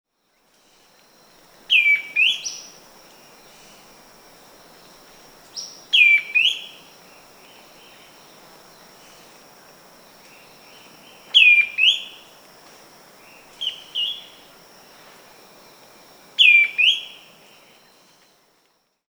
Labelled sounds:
Greenish Schiffornis (Schiffornis virescens)
- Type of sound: chamado
- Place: Parque Estadual de Intervales, Brazil
- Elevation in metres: 950
- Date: 2018-01-25 08:30